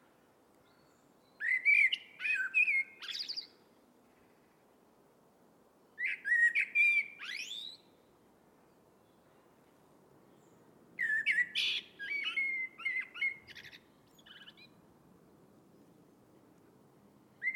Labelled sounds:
Common Blackbird (Turdus merula)
- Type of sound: song